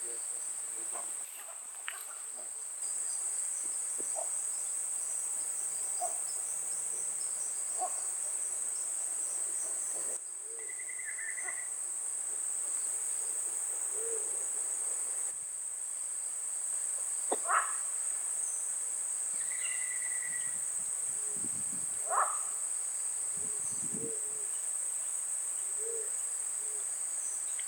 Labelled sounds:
Knobbed Hornbill (Rhyticeros cassidix)
- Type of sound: call
- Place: Dumoga Timur, Bolaang Mongondow Regency, North Sulawesi, Indonesia
- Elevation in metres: 120
- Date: 2022-09-12 11:30